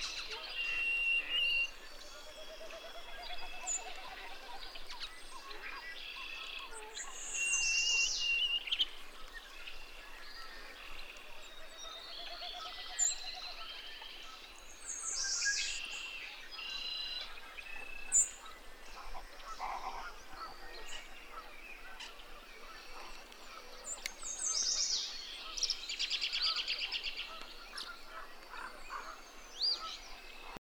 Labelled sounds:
Harris's Sparrow (Zonotrichia querula)